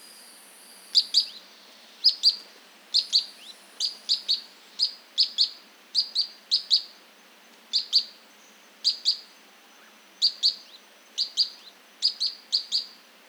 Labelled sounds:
Scaled Antbird (Drymophila squamata)